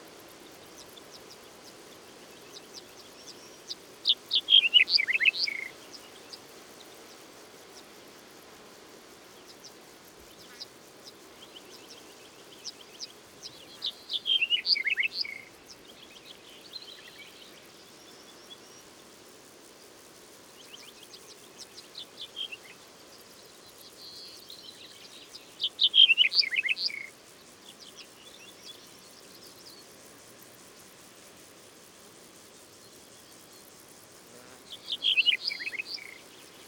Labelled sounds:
Black-headed Bunting (Emberiza melanocephala)
- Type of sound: song